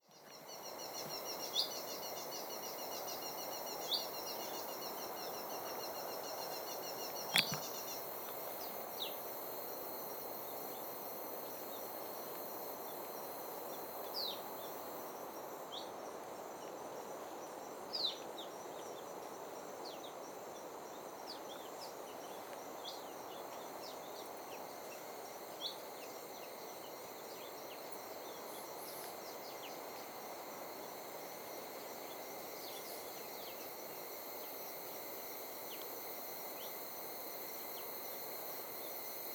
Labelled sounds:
Melanesian Whistler (Pachycephala chlorura)
- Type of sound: call
- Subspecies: chlorura
- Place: Ilvualam gardens, Vanuatu
- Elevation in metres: 55
- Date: 2020-12-17 06:09